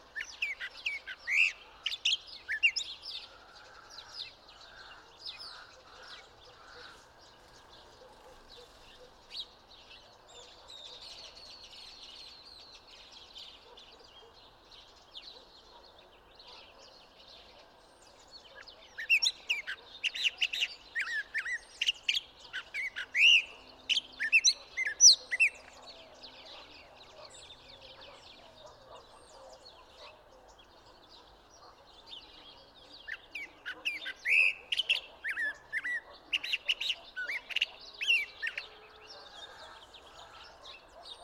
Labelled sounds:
Curve-billed Thrasher (Toxostoma curvirostre)
- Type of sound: song